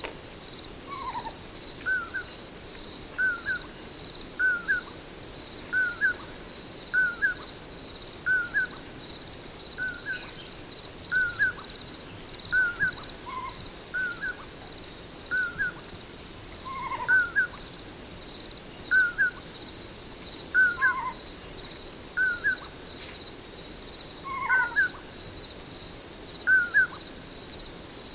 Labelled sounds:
Western Screech Owl (Megascops kennicottii)
- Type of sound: call